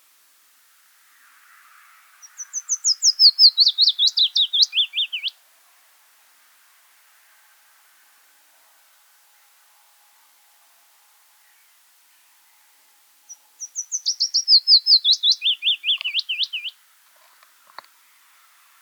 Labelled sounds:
Willow Warbler (Phylloscopus trochilus)
- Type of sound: song